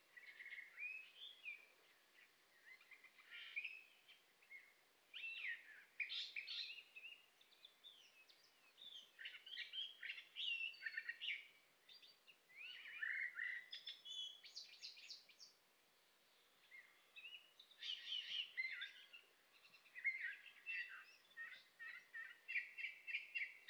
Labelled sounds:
Chinese Blackbird (Turdus mandarinus)
- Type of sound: song